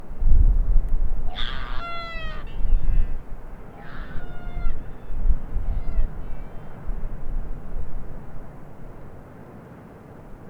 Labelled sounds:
Light-mantled Albatross (Phoebetria palpebrata)
- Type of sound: call, song
- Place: Sourcil Noir, France
- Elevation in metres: 60
- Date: 2022-12-12 10:00